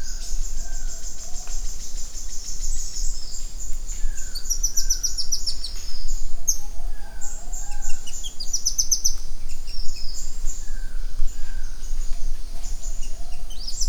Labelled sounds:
Checker-throated Stipplethroat (Epinecrophylla fulviventris)
- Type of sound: song